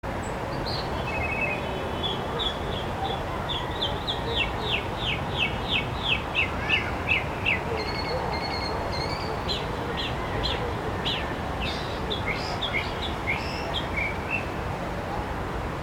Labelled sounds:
Northern Mockingbird (Mimus polyglottos)
- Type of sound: song
- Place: Santiago De Los Caballeros, Santiago, Dominican Republic
- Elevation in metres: 150
- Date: 2015-01-27 09:00